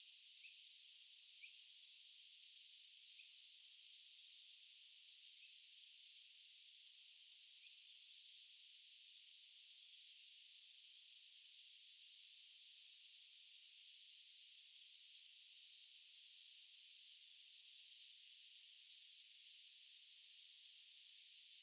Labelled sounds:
European Robin (Erithacus rubecula)
- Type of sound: call